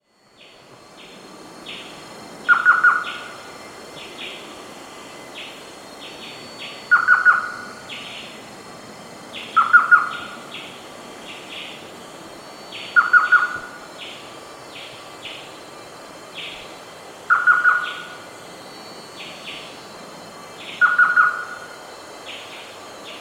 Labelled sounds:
Orange-breasted Trogon (Harpactes oreskios)
- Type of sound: song
- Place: N Trail, Khao Nor Chu Chi, Thailand
- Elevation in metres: 80
- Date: 2014-05-16 11:30